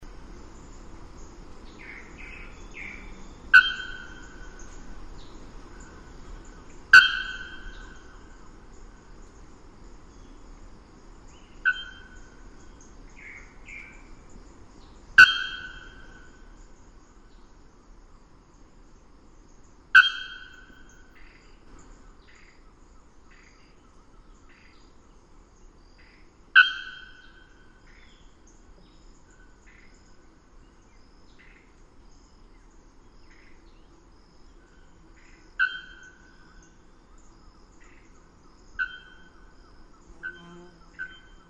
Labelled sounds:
Bare-throated Bellbird (Procnias nudicollis)
- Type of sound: song
- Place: Serra do Mar State Park. Santa Virgínia, Brazil
- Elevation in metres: 900
- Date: 2001-08-28 10:36